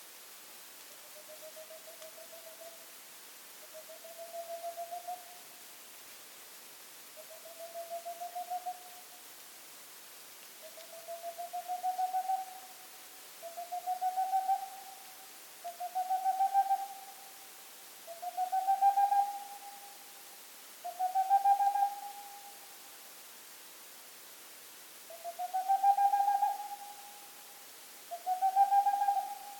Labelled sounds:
Boreal Owl (Aegolius funereus)
- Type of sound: song